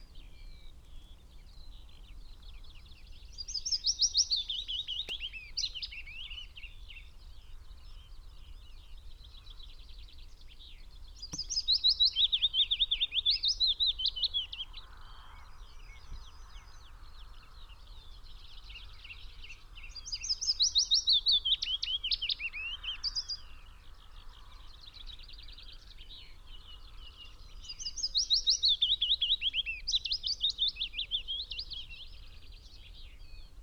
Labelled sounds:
Willow Warbler (Phylloscopus trochilus)
- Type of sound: song